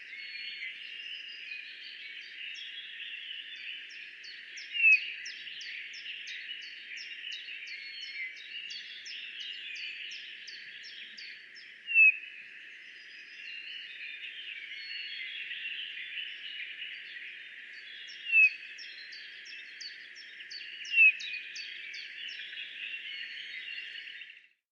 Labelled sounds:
Eurasian Bullfinch (Pyrrhula pyrrhula)
- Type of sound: song